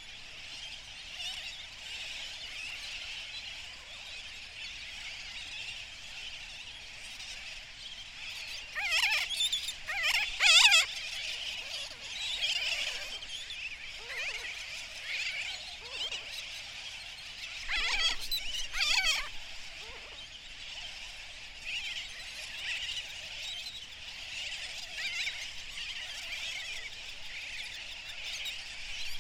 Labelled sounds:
Sooty Tern (Onychoprion fuscatus)
- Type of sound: call